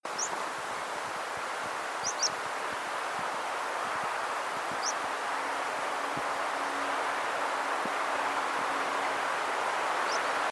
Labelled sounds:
Meadow Pipit (Anthus pratensis)
- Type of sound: flight call
- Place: Gedser, Kroghage, Denmark
- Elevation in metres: 3
- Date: 2017-11-05 07:03
- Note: Does not sound entirely classic to typical meadow pipit the last few weeks - some even with a rock pipit similar call or sometimes a call resembling (though vaguely) buff-bellied pipit (Anthus rubescens) - so was thinking are these eastern birds. Filtering option 'high pass' used in Audacity. In addition, a volume increase applied. Bird on migration